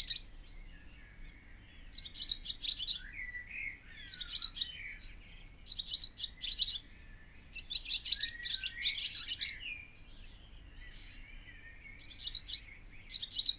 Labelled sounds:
Barn Swallow (Hirundo rustica)
- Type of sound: song